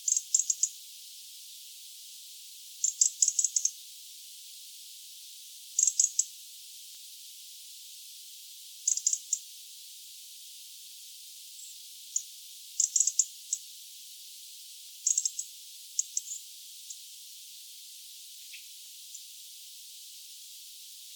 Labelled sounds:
European Robin (Erithacus rubecula)
- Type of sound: call